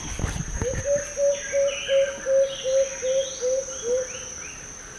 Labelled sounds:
Black-throated Coucal (Centropus leucogaster)
- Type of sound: song
- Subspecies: neumanni
- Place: Semuliki National Park, Uganda
- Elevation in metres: 700
- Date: 2023-07-06 07:30